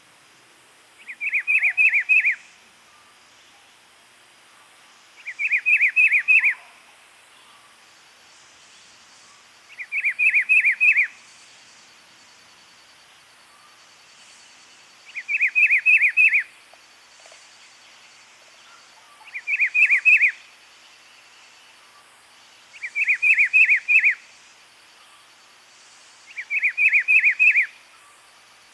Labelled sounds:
Rufous-browed Peppershrike (Cyclarhis gujanensis)
- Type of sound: song
- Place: Serra da Cantareira, Mariporã, São Paulo, Brazil
- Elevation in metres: 950
- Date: 1995-01-08 6:50
- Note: DCB 062-5